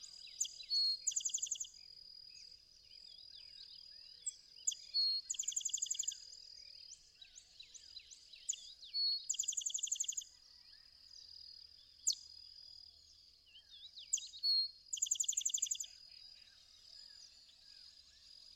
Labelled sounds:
Rufous-winged Sparrow (Peucaea carpalis)